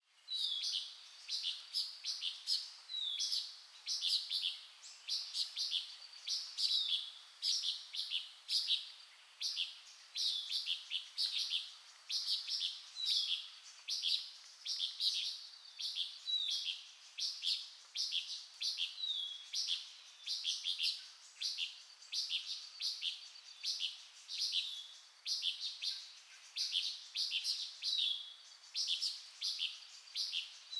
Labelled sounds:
Moustached Babbler (Malacopteron magnirostre)
- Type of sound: alarm call, call
- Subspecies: magnirostre
- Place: San Kala Khiri national park, Thailand
- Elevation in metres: 100
- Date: 2023-05-21 09:30